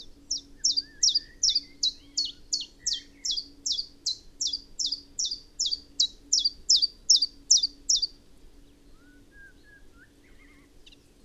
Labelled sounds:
Common Chiffchaff (Phylloscopus collybita)
- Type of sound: song
- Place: Ryedale District (near Helperthorpe), North Yorkshire, England, United Kingdom
- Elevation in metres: 80
- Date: 2017-06-16 05:58